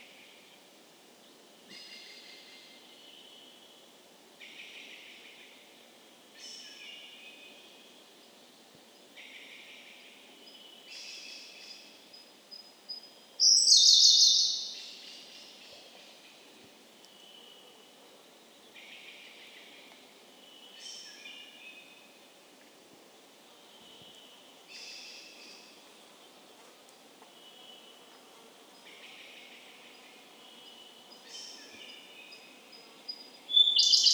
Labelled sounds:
Siberian Blue Robin (Larvivora cyane)
- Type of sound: song